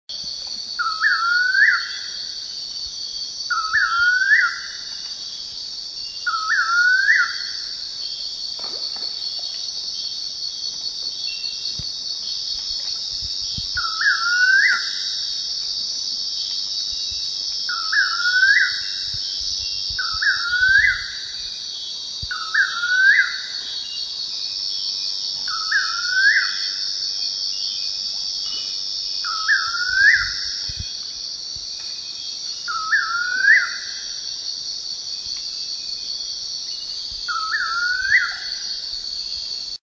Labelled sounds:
Silky-tailed Nightjar (Antrostomus sericocaudatus)
- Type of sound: song
- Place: Serra dos Carajás, PA, Brazil
- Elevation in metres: 100
- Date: 2008-08-07 21:00
- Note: in varzea forest